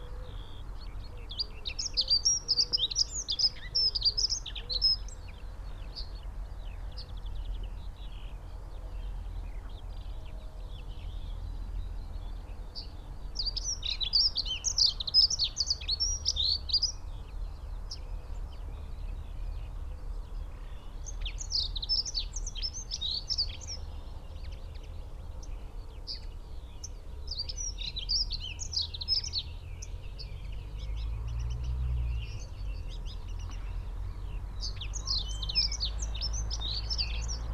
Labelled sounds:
Dunnock (Prunella modularis)
- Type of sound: song